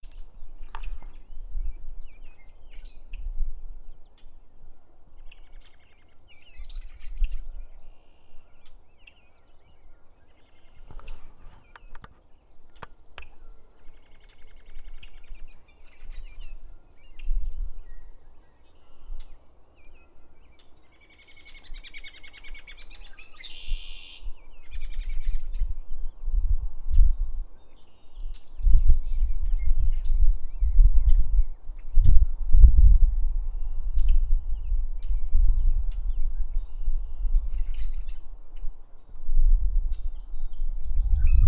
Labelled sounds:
Rusty Blackbird (Euphagus carolinus)
- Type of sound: song
- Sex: male
- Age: adult
- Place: Cavan-Monaghan (near Peterborough), Peterborough County, Ontario, Canada
- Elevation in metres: 190
- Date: 2020-05-05 07:30